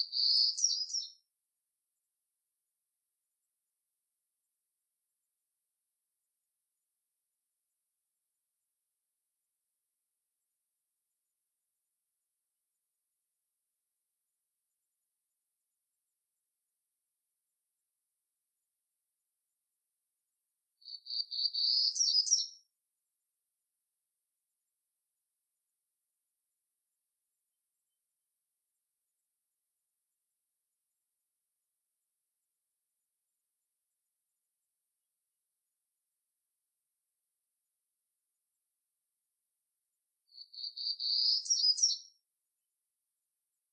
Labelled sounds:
Townsend's Warbler (Setophaga townsendi)
- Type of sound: song